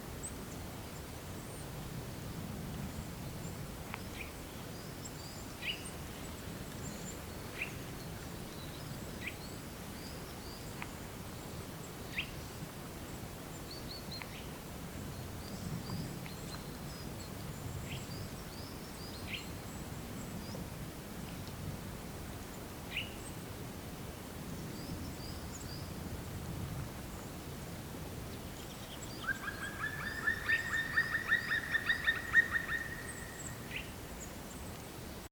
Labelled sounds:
Black Woodpecker (Dryocopus martius)